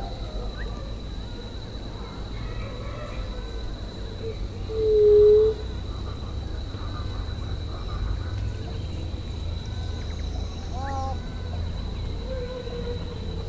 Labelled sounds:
White-tipped Dove (Leptotila verreauxi)
- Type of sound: song